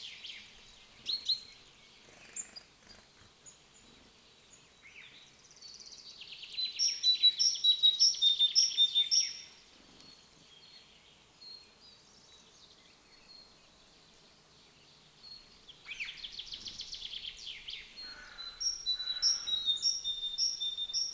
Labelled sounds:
Great Tit (Parus major)
- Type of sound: song